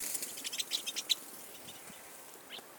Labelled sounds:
Two-barred Crossbill (Loxia leucoptera)
- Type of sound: flight call
- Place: Shetland Islands, Scotland, United Kingdom
- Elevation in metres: 30
- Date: 2019-07-13 12:30
- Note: Excitement call from a small family party of vagrants. Male, female and Juv